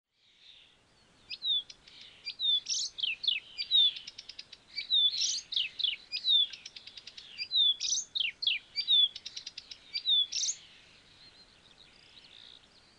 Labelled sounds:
Blyth's Reed Warbler (Acrocephalus dumetorum)
- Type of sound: song
- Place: Uppsala, Arike Fyris, Sweden
- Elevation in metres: 50
- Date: 2012-06-05 09:50
- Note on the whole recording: Same bird on XC108498 and XC108500